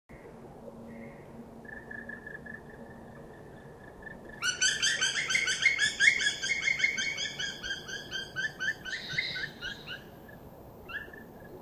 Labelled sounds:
Black Woodpecker (Dryocopus martius)
- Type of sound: call
- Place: Brandenburg (near Heidesee), Brandenburg, Germany
- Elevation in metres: 40
- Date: 2017-02-10 08:05